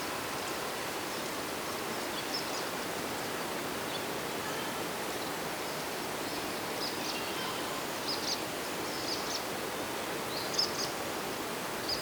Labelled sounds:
Barn Swallow (Hirundo rustica)
- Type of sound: flight call
- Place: Monte Gordo, Vila Real de Santo António, Faro, Portugal
- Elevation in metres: 0
- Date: 2019-02-28 15:51